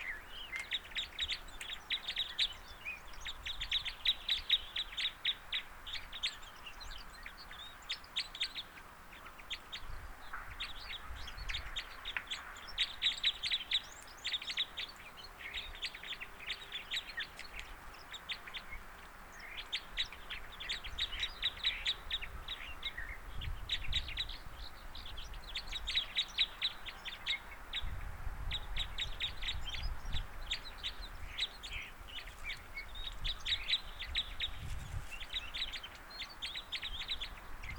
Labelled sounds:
Red Crossbill (Loxia curvirostra)